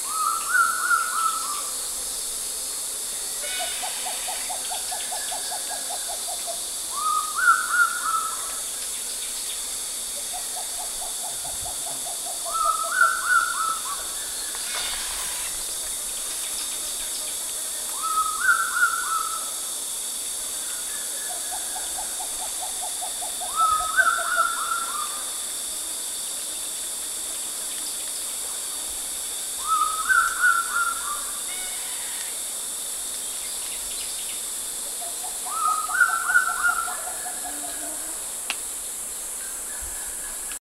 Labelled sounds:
Coquerel's Coua (Coua coquereli)
- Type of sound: song